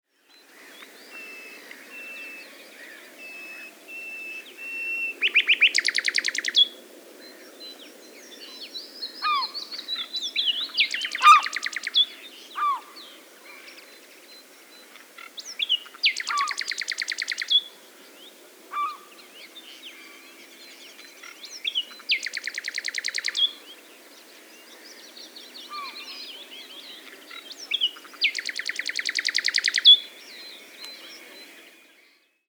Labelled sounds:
Common Nightingale (Luscinia megarhynchos)
- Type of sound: song
- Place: Dunes of Texel National Park (near Den Hoorn Texel), Texel, North Holland, Netherlands
- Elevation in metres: 0
- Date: 2013-04-21 20:00